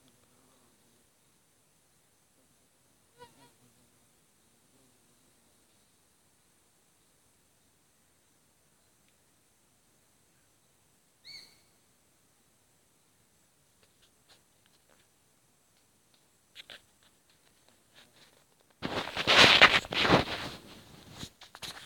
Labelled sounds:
Crested Eagle (Morphnus guianensis)